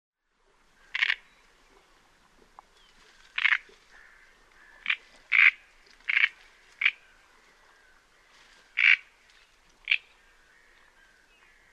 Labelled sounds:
Great Reed Warbler (Acrocephalus arundinaceus)
- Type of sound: call
- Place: Korghalzyn, Kazakhstan
- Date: 2023-05-28 14:30